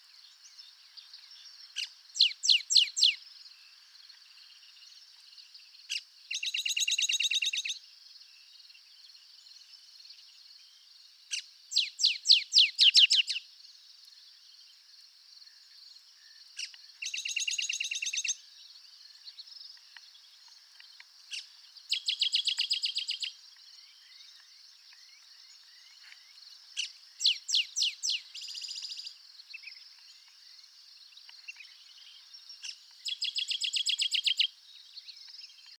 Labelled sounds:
Canyon Towhee (Melozone fusca)
- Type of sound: dawn song